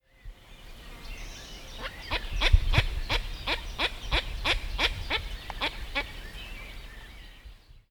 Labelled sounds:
Red-necked Grebe (Podiceps grisegena)
- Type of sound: alarm call
- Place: Gmina Milicz, Milicz County, Lower Silesian Voivodeship, Poland
- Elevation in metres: 110
- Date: 2019-06-19 11:00